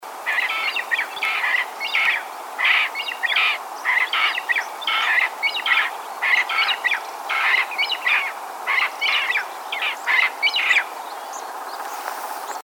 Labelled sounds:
Verreaux's Monal-Partridge (Tetraophasis obscurus)
- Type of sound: song?
- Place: Bei Mu-Ping area, Wolong-Balang Shan highway, Sichuan, China
- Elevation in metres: 3470
- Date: 2006-04-27 08:00
- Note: From at least two birds